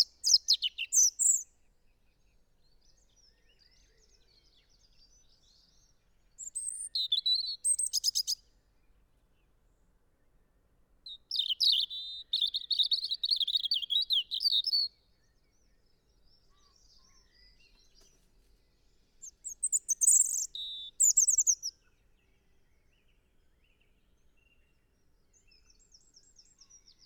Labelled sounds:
European Robin (Erithacus rubecula)
- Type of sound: song